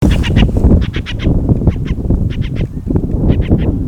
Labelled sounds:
Noble Snipe (Gallinago nobilis)
- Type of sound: flight call
- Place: Siecha Chapel Gravel Pits nr Bogota, Colombia
- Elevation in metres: 2660
- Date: 2010-01-19 13:00
- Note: unfortunately very windy